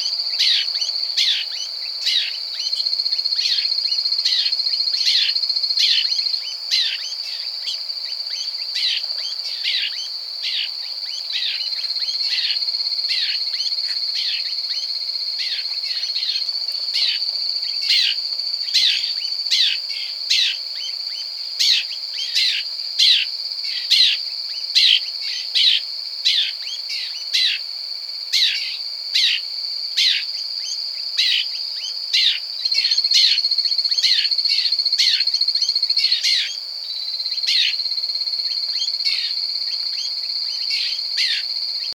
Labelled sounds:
Olive-crowned Yellowthroat (Geothlypis semiflava)
- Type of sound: call